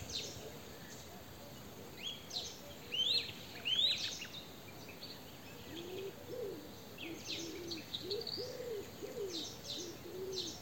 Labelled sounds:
Song Thrush (Turdus philomelos)
- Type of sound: song
- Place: Soto del Real - Reserva de la biosfera Cuencas altas de los ríos Manzanares, Lozoya y Guadarrama, Spain
- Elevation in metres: 900
- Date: 2020-05-09 8:58